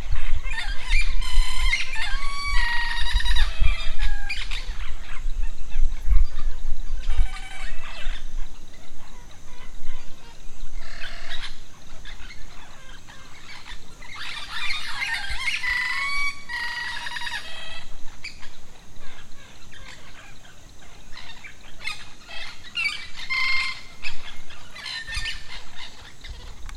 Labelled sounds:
Orange-winged Amazon (Amazona amazonica)
- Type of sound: song